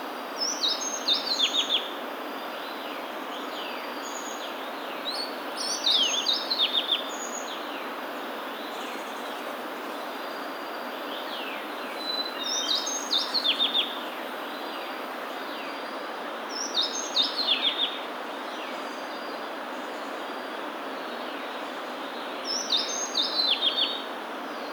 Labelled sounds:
Yellow Tit (Machlolophus holsti)
- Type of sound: call